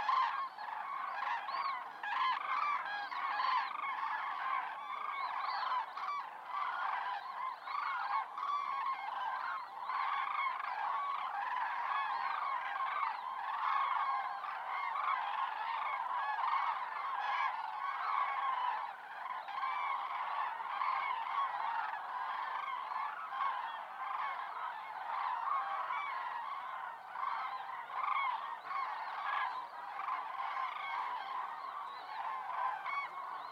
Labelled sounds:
Common Crane (Grus grus)